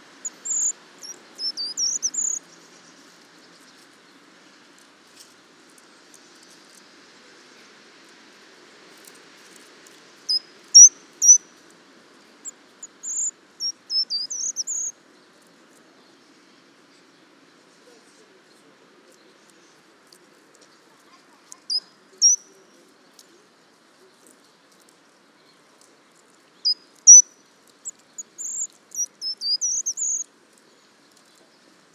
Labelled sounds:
Short-toed Treecreeper (Certhia brachydactyla)